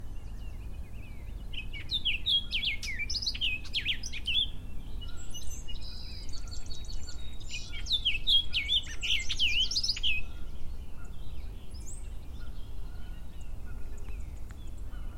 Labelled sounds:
Orchard Oriole (Icterus spurius)
- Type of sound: song
- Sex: male
- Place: North Grand River Trails, Brantford, Ontario, Canada
- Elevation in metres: 220
- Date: 2018-05-09 08:30
- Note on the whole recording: After-second year (DCB) male singing about eight meters high, in a bare deciduous tree in an isolated little patch of forest on a hill between an abandoned quarry and an old industrial field. Female briefly observed nearby, in lower vegetation. Intervals between song phrases slightly shortened